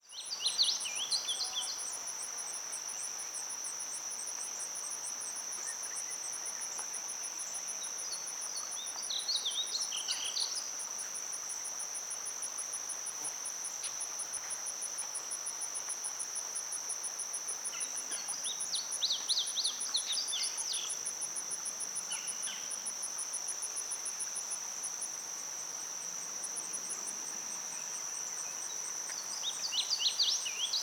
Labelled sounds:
Painted Bunting (Passerina ciris)
- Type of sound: song
- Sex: male
- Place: WB&A Trail, Bowie, Prince George's, Maryland, United States
- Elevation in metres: 50
- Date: 2013-07-14 09:30
- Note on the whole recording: Adult male singing from flooded edge of a large woodlot in a suburban area. Out of range here; very rare summer record. The same bird can be heard in XC142556. A photo taken the morning I recorded this can be seen here